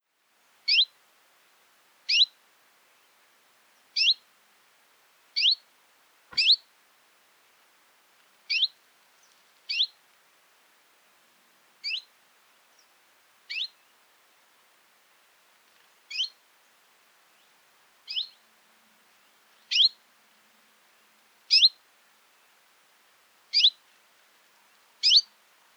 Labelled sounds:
Common Chiffchaff (Phylloscopus collybita)
- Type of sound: call
- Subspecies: abietinus
- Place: Tiheda, Mustvee Rural Municipality, Jõgeva maakond, Estonia
- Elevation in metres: 30
- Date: 2021-08-22 06:00